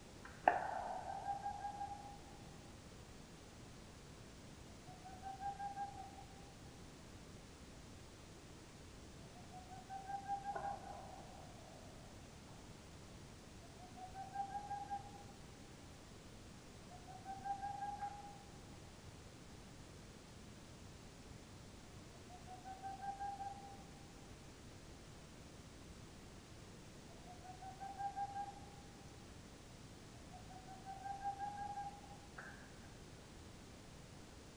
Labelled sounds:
Boreal Owl (Aegolius funereus)
- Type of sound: song